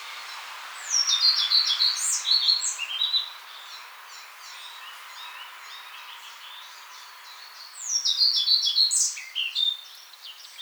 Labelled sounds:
European Pied Flycatcher (Ficedula hypoleuca)
- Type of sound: song